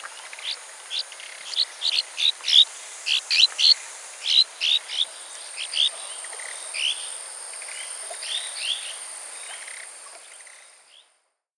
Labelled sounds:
White-winged Swallow (Tachycineta albiventer)
- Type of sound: flight call
- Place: Sani Lodge, Sucumbíos, Ecuador
- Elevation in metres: 240
- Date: 2019-05-18 10:30
- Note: 3 birds calling